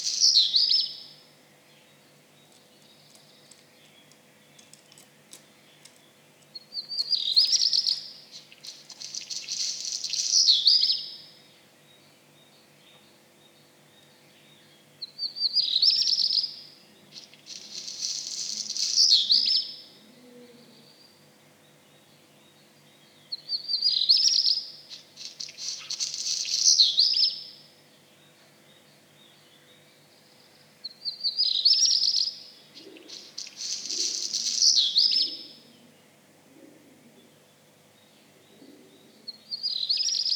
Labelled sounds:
Black Redstart (Phoenicurus ochruros)
- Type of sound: song